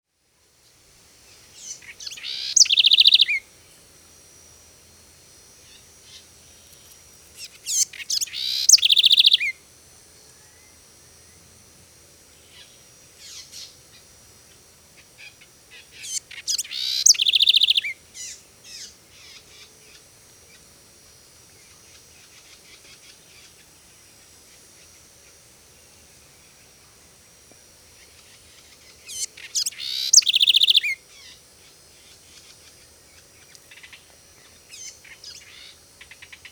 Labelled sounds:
House Wren (Troglodytes aedon)
- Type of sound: call, duet, song
- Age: adult
- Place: Queimados, Rio de Janeiro, Brazil
- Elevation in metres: 60
- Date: 2020-08-18 09:19
- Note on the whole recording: 2 indiv